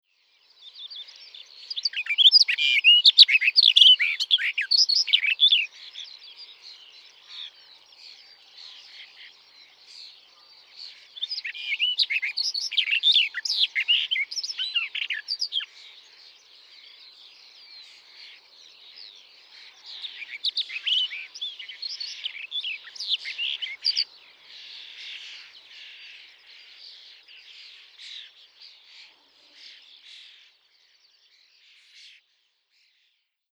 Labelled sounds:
Barred Warbler (Curruca nisoria)
- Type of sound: song
- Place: Parboäng, Öland, Sweden
- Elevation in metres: 0
- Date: 2018-05-29 06:27